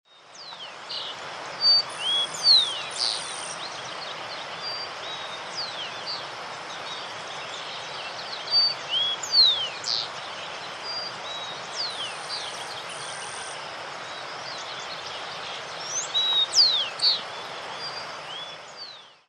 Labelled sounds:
Rufous-collared Sparrow (Zonotrichia capensis)
- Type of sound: song
- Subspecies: costaricensis
- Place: Palanda, Zamora Chinchipe, Ecuador
- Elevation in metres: 1400
- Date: 2016-10-16 07:00